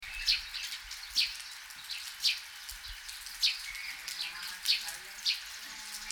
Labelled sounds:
Eurasian Tree Sparrow (Passer montanus)
- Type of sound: call
- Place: Bhalukpong, India
- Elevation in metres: 200
- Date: 2017-04-25 05:00